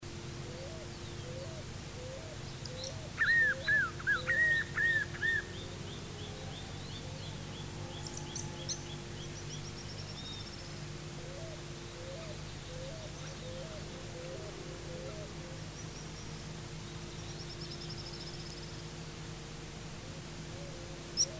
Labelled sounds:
Chaco Puffbird (Nystalus striatipectus)
- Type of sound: duet, song
- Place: Tucumán: Quilmes road, Argentina
- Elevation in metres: 1770
- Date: 2010-03-01 07:55
- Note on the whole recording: Ref. tape 1A 250-265